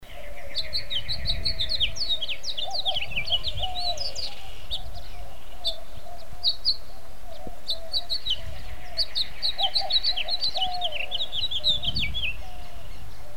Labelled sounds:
House Finch (Haemorhous mexicanus)
- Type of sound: call, song
- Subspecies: ruberrimus
- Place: Comondu, Baja Sur, Mexico
- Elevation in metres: 200
- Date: 2007-03-17 09:20